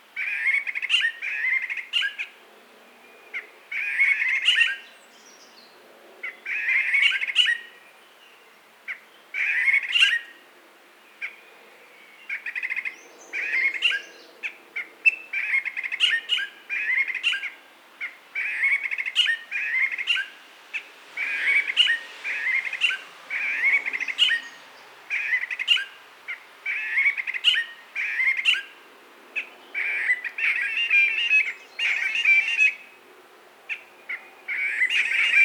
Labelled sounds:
Reunion Bulbul (Hypsipetes borbonicus)